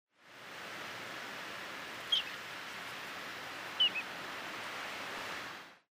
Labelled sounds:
Piping Plover (Charadrius melodus)
- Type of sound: flight call
- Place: Jetty Park, Port Canaveral, Florida, United States
- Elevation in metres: 0
- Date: 2015-09-07 06:47
- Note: first call at takeoff along beach